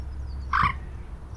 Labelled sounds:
Common Moorhen (Gallinula chloropus)
- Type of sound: call
- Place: Torre di avvistamento Oasi Zavelea, Provincia di Ferrara, Emilia-Romagna, Italy
- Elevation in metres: 0
- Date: 2021-10-30 11:40